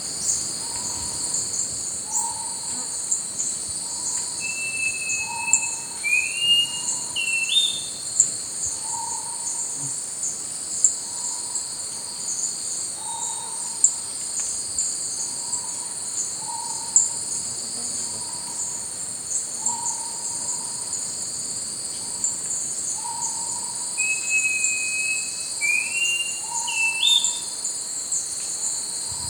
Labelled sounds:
Brown-winged Schiffornis (Schiffornis turdina)
- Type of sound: song
- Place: 1km from Nanay River, near Mishana, Peru
- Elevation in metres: 100
- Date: 2014-10-02 17:00